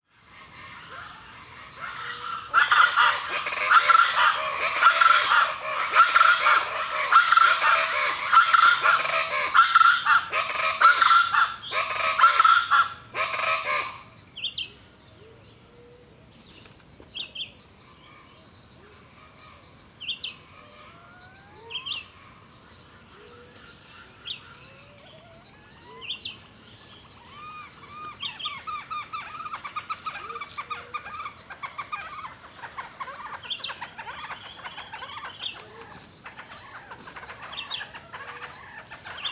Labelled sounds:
Rufous-vented Chachalaca (Ortalis ruficauda)
- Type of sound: call
- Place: near Arnos Vale, Tobago, Trinidad & Tobago
- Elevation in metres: 30
- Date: 2013-05-09 07:00
- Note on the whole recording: chorus at dawn group of 6